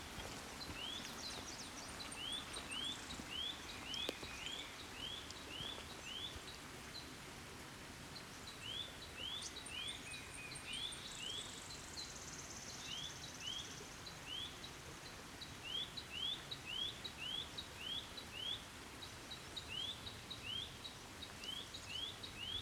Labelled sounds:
Przevalski's Nuthatch (Sitta przewalskii)
- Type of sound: call
- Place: Yaozigou, Xining, Qinghai, China
- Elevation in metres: 2800
- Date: 2022-07-20 09:38